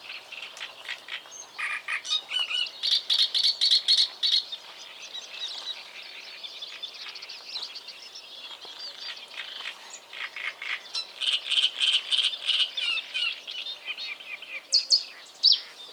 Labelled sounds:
Great Reed Warbler (Acrocephalus arundinaceus)
- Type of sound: song
- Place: Doñana National Park (near Almonte), Huelva, Andalucía, Spain
- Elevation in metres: 0
- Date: 2018-05-07 11:00